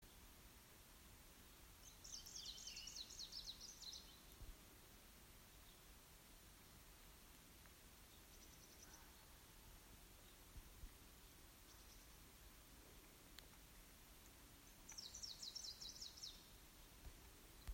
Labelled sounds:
Greenish Warbler (Phylloscopus trochiloides)
- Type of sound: song
- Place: Bredvik, Nordmaling Municipality, Västerbottens län, Sweden
- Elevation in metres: 10
- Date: 2020-07-11 08:05